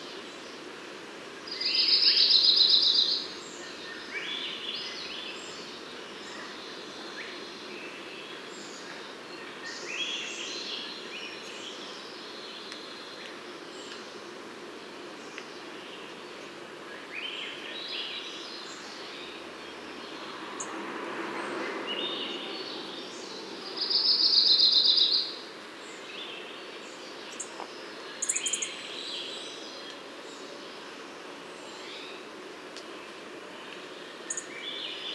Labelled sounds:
Wilson's Warbler (Cardellina pusilla)
- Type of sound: song
- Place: Campbell Valley Regional Park, British Columbia, Canada
- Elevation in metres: 80
- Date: 2019-06-30 11:30